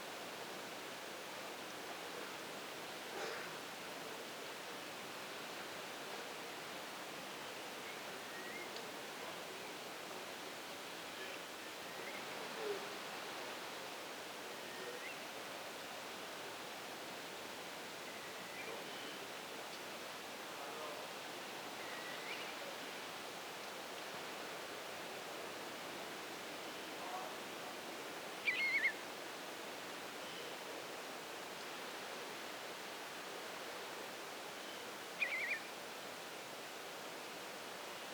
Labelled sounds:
Eurasian Curlew (Numenius arquata)